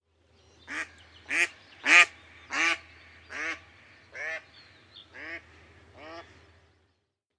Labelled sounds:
Mallard (Anas platyrhynchos)
- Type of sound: flight call
- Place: Norum, Robertsfors Ö, Robertsfors Municipality, Västerbottens län, Sweden
- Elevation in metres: 0
- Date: 2022-06-27 05:00